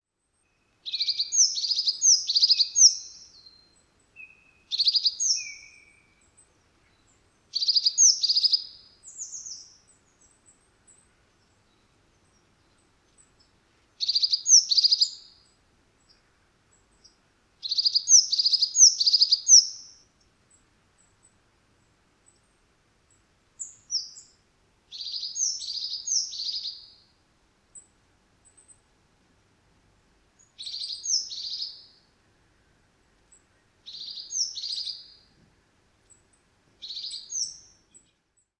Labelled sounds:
European Crested Tit (Lophophanes cristatus)
- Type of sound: call
- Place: Bådahällan, Umeå Municipality, Västerbotten County, Sweden
- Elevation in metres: 0
- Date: 2023-02-14 08:00